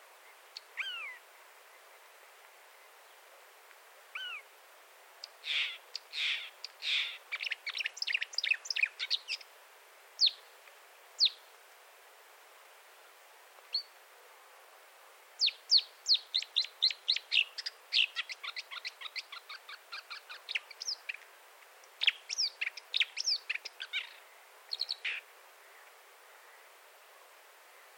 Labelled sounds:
Marsh Warbler (Acrocephalus palustris)
- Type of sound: song